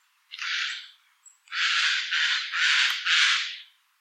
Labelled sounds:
Eurasian Jay (Garrulus glandarius)
- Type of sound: alarm call, call
- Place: Loc-Brévalaire, Finistère, Bretagne, France
- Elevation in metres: 40
- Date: 2016-12-18 09:00